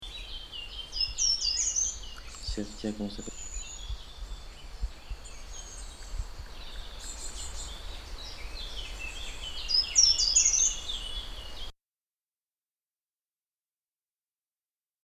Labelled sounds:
Short-toed Treecreeper (Certhia brachydactyla)
- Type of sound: song
- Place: Parc Chlorophile Ayros Arbouix, France
- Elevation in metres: 400
- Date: 2010-05-28